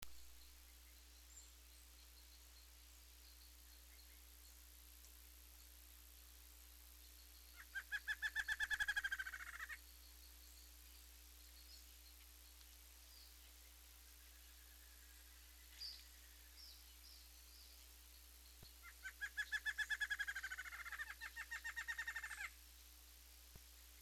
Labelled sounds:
Chestnut-backed Antshrike (Thamnophilus palliatus)
- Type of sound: song
- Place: Reserva Capitão, Itacaré, Bahia, Brazil
- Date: 2009-01-20 10:10